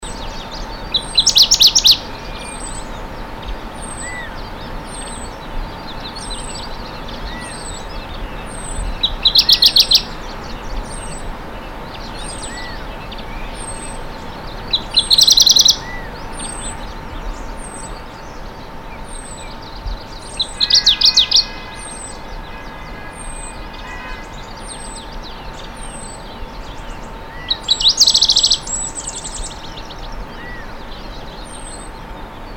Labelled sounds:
Martens's Warbler (Phylloscopus omeiensis)
- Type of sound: song
- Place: Wolong National Park, Sichuan, China
- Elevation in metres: 2000